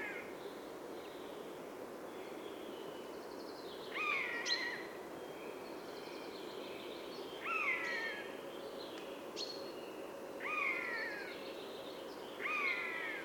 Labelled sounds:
Eurasian Jay (Garrulus glandarius)